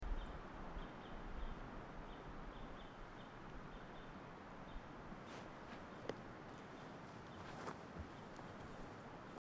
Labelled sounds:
Parrot Crossbill (Loxia pytyopsittacus)
- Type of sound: flight call
- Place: Karwia, pucki, pomorskie, Poland
- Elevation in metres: 1
- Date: 2017-11-07 14:00